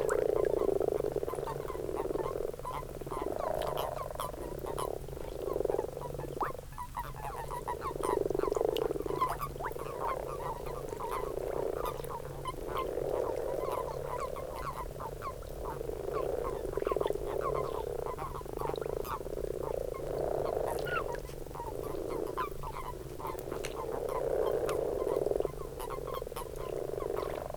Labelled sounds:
Common Frog (Rana temporaria)
- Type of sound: advertisement call